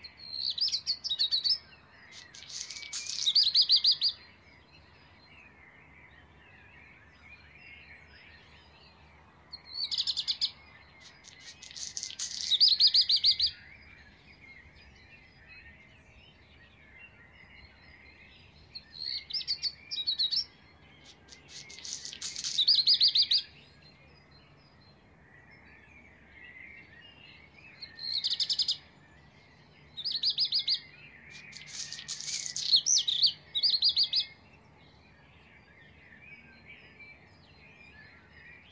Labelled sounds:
Black Redstart (Phoenicurus ochruros)
- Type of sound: song